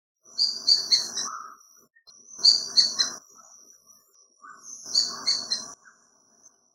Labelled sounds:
Rufous Piculet (Sasia abnormis)
- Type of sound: call
- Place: Mersing District (near Kahang), Johor, Malaysia
- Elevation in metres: 60
- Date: 2022-05-30 08:00